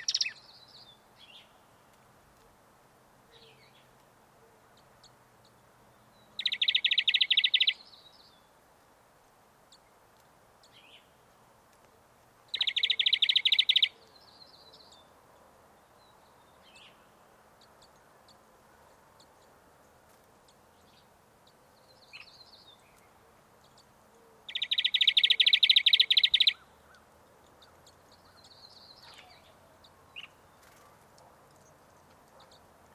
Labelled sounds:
Juniper Titmouse (Baeolophus ridgwayi)
- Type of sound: song